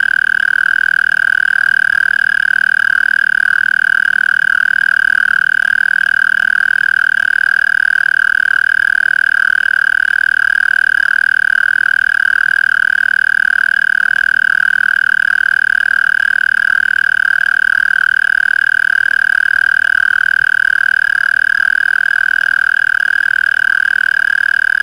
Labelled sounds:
European mole cricket (Gryllotalpa gryllotalpa)
- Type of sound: calling song